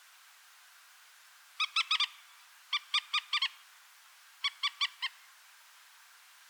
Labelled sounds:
Common Moorhen (Gallinula chloropus)
- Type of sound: nocturnal flight call
- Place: Tombeek Kerkstraat (near Overijse), Vlaams-Brabant, Vlaanderen, Belgium
- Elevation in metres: 50
- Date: 2021-03-05 23:00